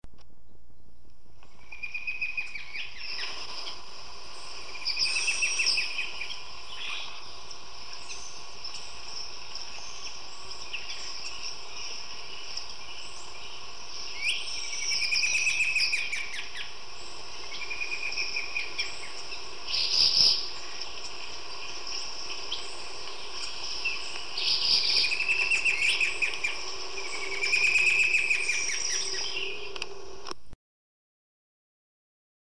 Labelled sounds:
Ancient Antwren (Herpsilochmus gentryi)
- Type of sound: song
- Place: Peru Allpahuayo-Mishana Reserve, Loreto, Peru
- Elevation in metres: 100